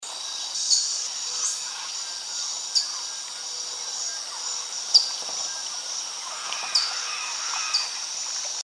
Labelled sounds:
Masked Crimson Tanager (Ramphocelus nigrogularis)
- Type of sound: call, calls
- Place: Rio Cuchichá, Parque Estadual Chandless, Manoel Urbano, Acre, Brazil
- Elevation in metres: 190
- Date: 2008-02-22 17:30